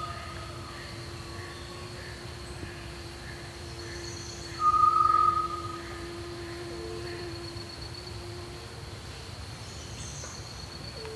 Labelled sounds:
Grey Tinamou (Tinamus tao)
- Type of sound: advertising song of female